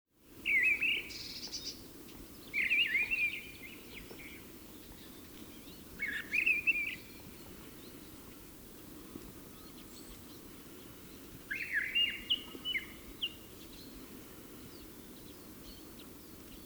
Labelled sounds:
Mistle Thrush (Turdus viscivorus)
- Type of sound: song
- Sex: male
- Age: adult
- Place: Stange, Hedmark, Norway
- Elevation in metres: 150
- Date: 2020-03-29 10:57